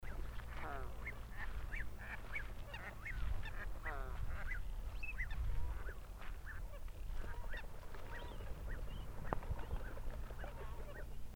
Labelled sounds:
Crested Duck (Lophonetta specularioides)
- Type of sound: call
- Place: A 4 km al SW de Abra Pampa, Jujuy, Argentina
- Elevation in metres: 3500
- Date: 2012-02-13 10:00